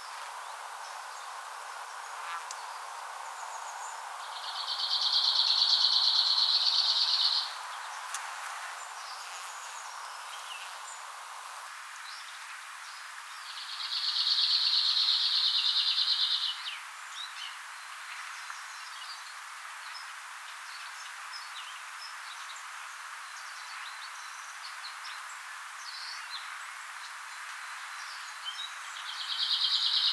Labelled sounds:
Arctic Warbler (Phylloscopus borealis)
- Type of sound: song